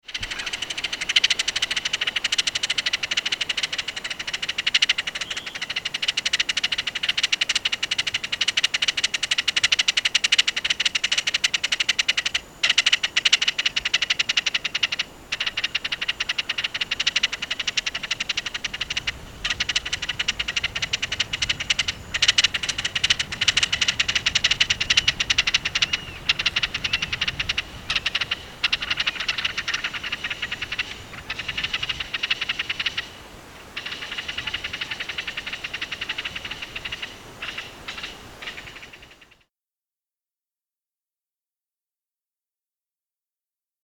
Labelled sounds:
Ringed Kingfisher (Megaceryle torquata)
- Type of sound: call
- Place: Sinnamary, savanes de la piste de St Elie, French Guiana
- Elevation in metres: 9
- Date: 2011-04-01